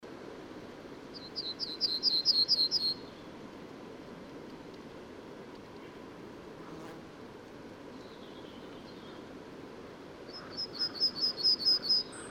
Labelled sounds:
Pine Bunting (Emberiza leucocephalos)
- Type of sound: song
- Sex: male
- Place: Jalman Meadows, Mongolia
- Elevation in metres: 1700
- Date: 2015-06-23 08:00
- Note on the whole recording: Shorter version of 4 minutes recording